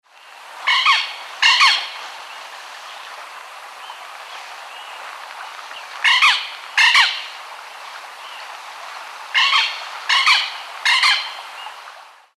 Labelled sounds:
Southern Lapwing (Vanellus chilensis)
- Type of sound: call
- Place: PN Lago Puelo, Chubut, Argentina